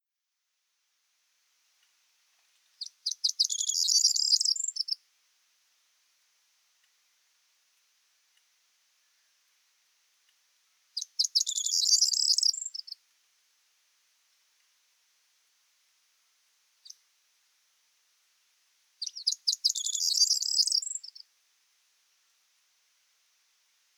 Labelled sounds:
Corn Bunting (Emberiza calandra)
- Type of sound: song
- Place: Wetteraukreis (near Reichelsheim (Wetterau)), Darmstadt, Hessen, Germany
- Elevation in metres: 120
- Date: 2020-05-10 16:00